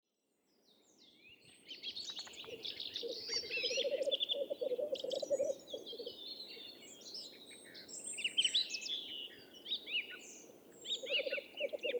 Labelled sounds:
Black Grouse (Lyrurus tetrix)
- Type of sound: lekking
- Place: Høsbjør, Ringsaker, County of Hedmark, Norway
- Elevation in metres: 150
- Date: 2016-04-21 05:50